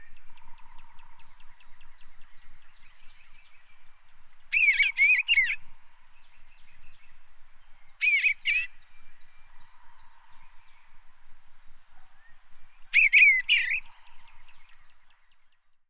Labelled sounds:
Eastern Bluebird (Sialia sialis)
- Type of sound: song